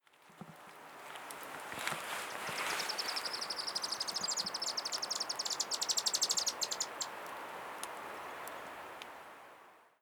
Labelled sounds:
Tawny Tit-Spinetail (Sylviorthorhynchus yanacensis)
- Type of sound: song
- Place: Quillacollo, Cochabamba, Bolivia
- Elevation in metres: 3700
- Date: 2015-09-01 12:30